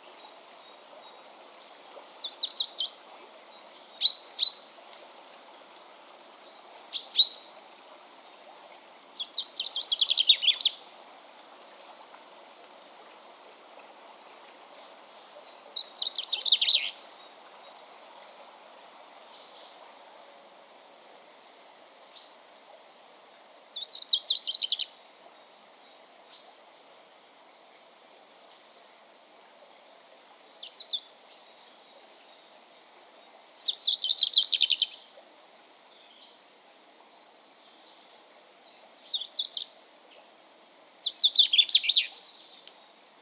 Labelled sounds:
Common Chaffinch (Fringilla coelebs)